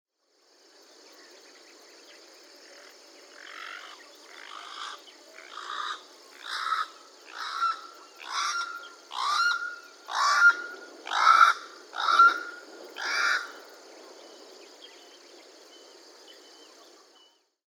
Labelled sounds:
Channel-billed Cuckoo (Scythrops novaehollandiae)
- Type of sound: song
- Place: Karumba, Carpentaria Shire, Queensland, Australia
- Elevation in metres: 0
- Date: 2022-02-03 07:00